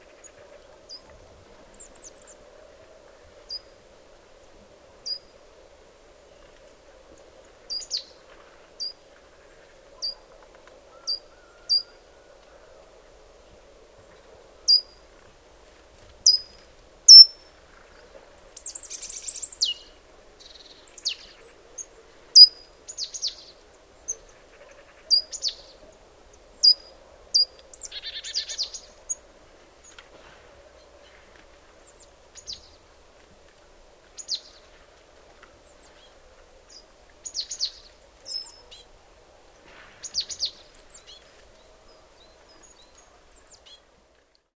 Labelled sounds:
Marsh Tit (Poecile palustris)
- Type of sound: call